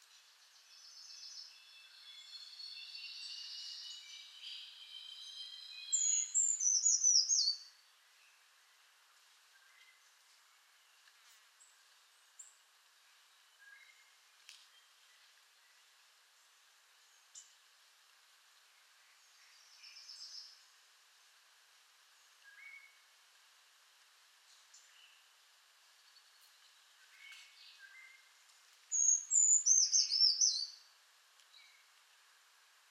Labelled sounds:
Brown Creeper (Certhia americana)